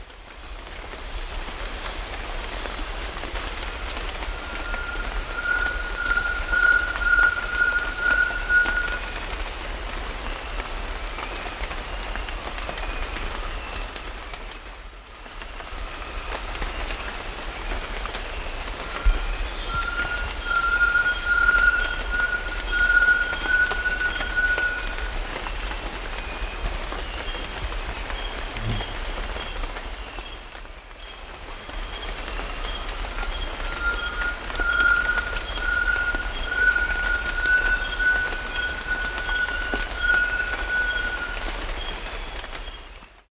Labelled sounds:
Great Tinamou (Tinamus major)